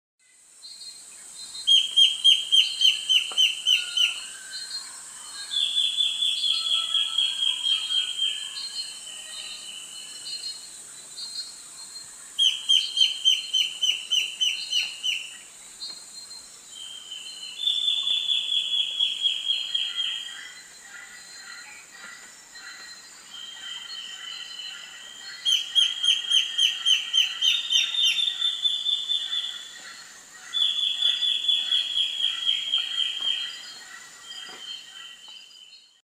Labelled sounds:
Zeledon's Antbird (Percnostola zeledoni)
- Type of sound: song
- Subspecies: berlepschi
- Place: Esmeraldas: Guadual, Río Cayapas, Ecuador
- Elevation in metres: 90
- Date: 1998-08-19
- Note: Moore et al. 2013: Bird Sounds of Ecuador DVD Family group of 4